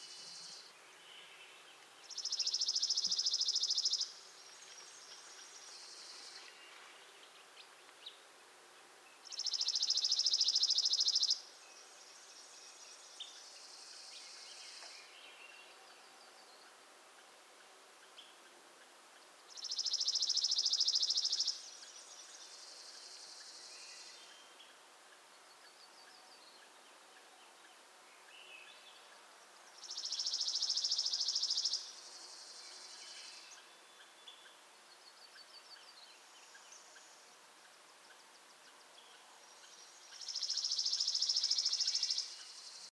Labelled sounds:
Chipping Sparrow (Spizella passerina)
- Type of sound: song